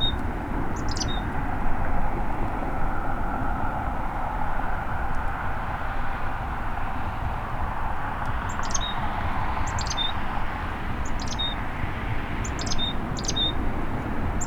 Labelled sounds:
Black-capped Chickadee (Poecile atricapillus)